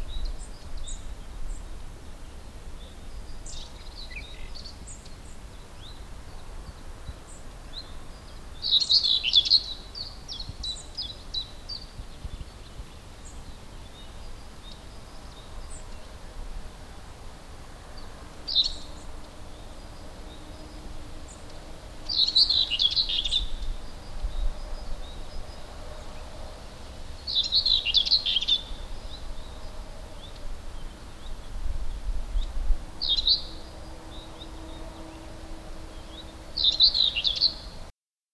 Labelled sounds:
Common Whitethroat (Curruca communis)
- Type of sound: song